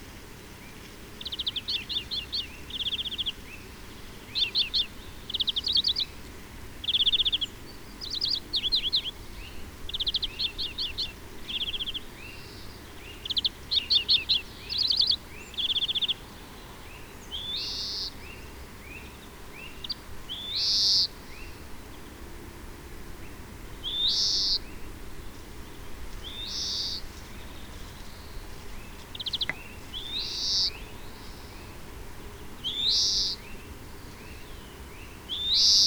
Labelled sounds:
European Greenfinch (Chloris chloris)
- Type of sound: song